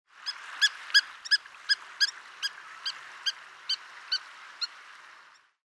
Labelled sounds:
Spur-winged Lapwing (Vanellus spinosus)
- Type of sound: call
- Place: Gefersa reservoir, Addis Ababa, Ethiopia
- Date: 2015-11-29 17:00